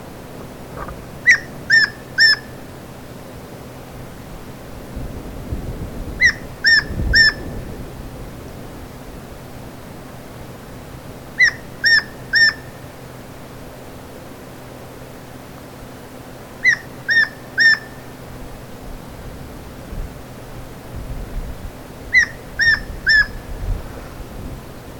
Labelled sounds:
Tawny Antpitta (Grallaria quitensis)
- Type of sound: song
- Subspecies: quitensis
- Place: Cotopaxi NP, Pichincha, Ecuador
- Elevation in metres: 3800
- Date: 1991-02-16
- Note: Three-note song in response to playback